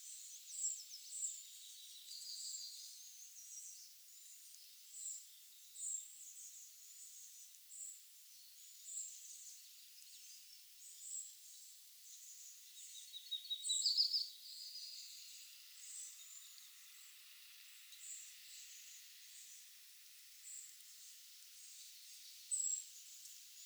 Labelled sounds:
Brown Creeper (Certhia americana)
- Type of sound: call